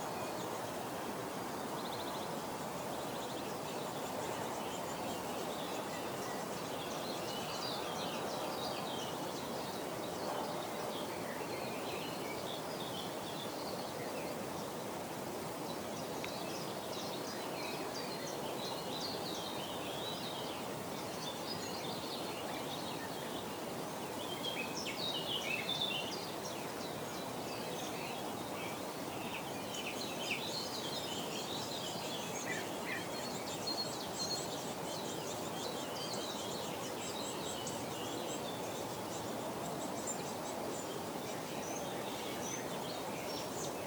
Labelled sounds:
Great Tit (Parus major)